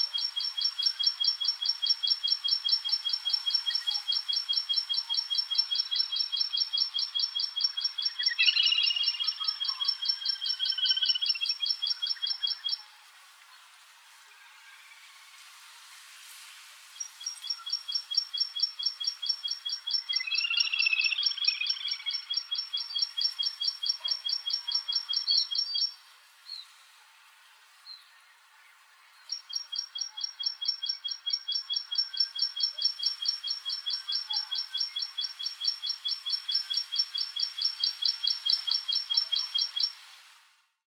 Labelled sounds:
Plain Prinia (Prinia inornata)
- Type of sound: song